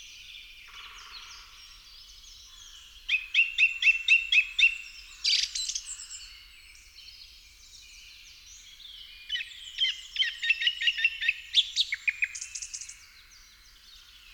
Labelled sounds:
Song Thrush (Turdus philomelos)
- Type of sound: song